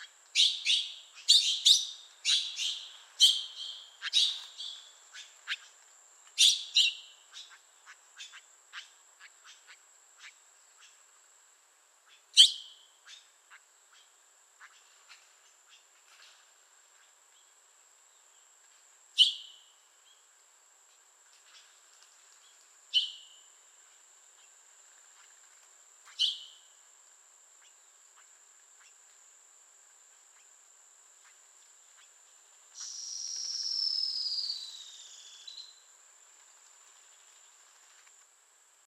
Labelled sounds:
White-striped Woodcreeper (Lepidocolaptes leucogaster)
- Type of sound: song